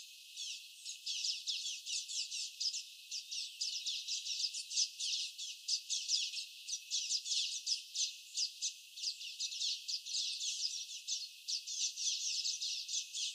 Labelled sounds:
Common Waxbill (Estrilda astrild)
- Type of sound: call